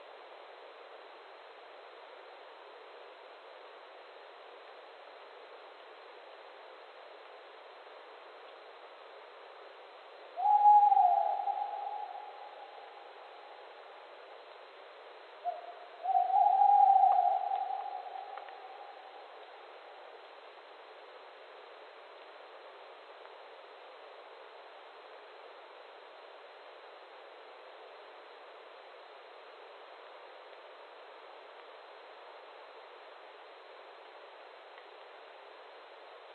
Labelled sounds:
Tawny Owl (Strix aluco)
- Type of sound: song